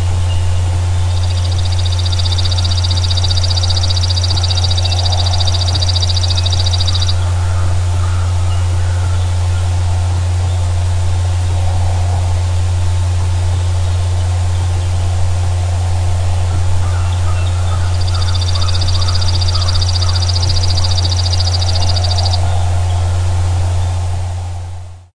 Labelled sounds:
Chipping Sparrow (Spizella passerina)
- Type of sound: song